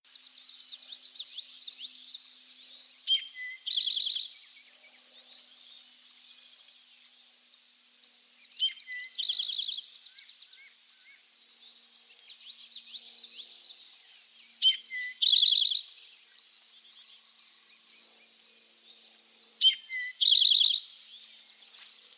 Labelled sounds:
Eastern Towhee (Pipilo erythrophthalmus)
- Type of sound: call, song
- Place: Gill, Franklin, Massachusetts, United States
- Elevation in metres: 60
- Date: 2013-05-06 05:30